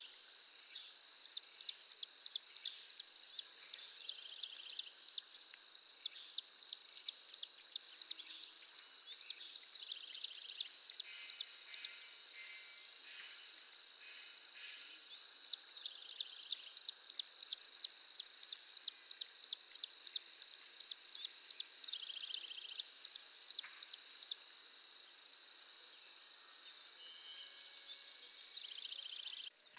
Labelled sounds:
White-eared Hummingbird (Basilinna leucotis)
- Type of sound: song
- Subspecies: leucotis
- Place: Parque Estatal Sierra Morelos, Toluca de Lerdo, Toluca, Estado de México, Mexico
- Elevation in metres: 2700
- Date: 2022-07-12 09:07